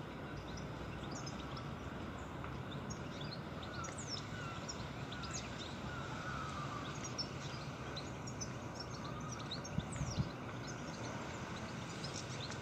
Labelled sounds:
European Goldfinch (Carduelis carduelis)
- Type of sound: song